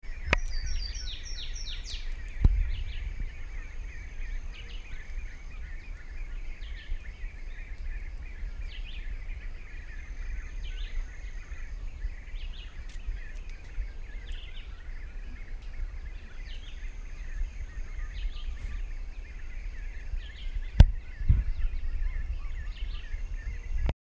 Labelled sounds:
Flavescent Warbler (Myiothlypis flaveola)
- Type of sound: call
- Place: Israelândia, Israelândia, Goiás, Brazil
- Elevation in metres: 420
- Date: 2016-11-24 07:44
- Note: In Dry Forest atop Pesque-Pague Pirarucu